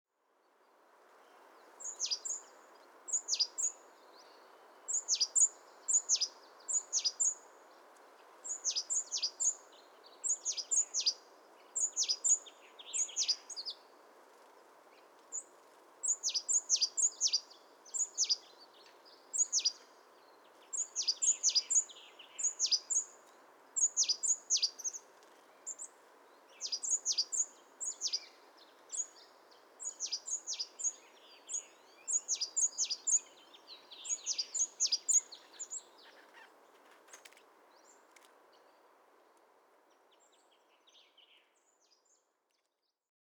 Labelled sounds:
African Blue Tit (Cyanistes teneriffae)
- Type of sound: call
- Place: Los Lajas, Tenerife, Canarias, Spain
- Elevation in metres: 2000
- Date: 2016-12-29 09:16